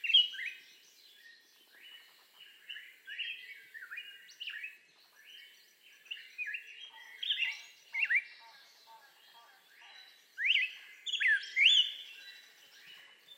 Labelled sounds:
Yellow Grosbeak (Pheucticus chrysopeplus)
- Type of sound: dawn song